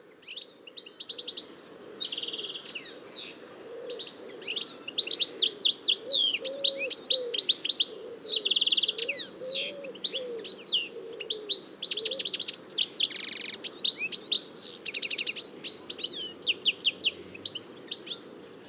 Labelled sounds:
European Goldfinch (Carduelis carduelis)
- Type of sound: song
- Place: Chelmsford, Essex, England, United Kingdom
- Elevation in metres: 60
- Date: 2022-07-17 07:00